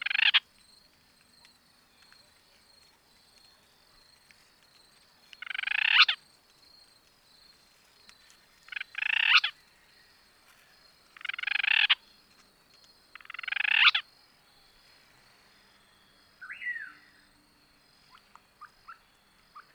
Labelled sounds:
White-throated Flycatcher (Empidonax albigularis)
- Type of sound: song